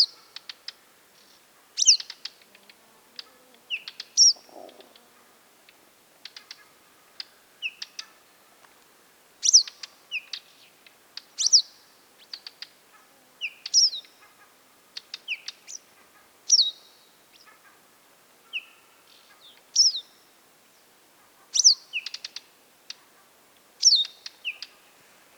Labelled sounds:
Western Yellow Wagtail (Motacilla flava)
- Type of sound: alarm call